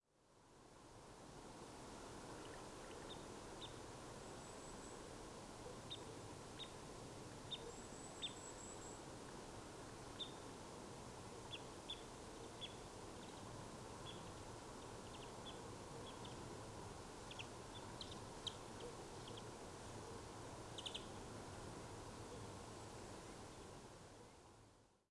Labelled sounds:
Parrot Crossbill (Loxia pytyopsittacus)
- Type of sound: call, flight call
- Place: Robertsfors Ö, Robertsfors Municipality, Västerbottens län, Sweden
- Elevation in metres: 0
- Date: 2022-10-24 08:00